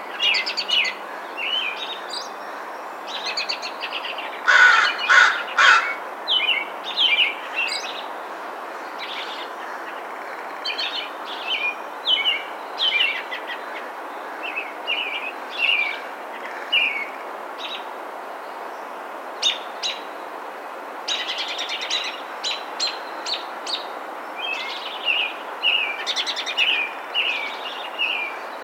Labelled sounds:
American Robin (Turdus migratorius)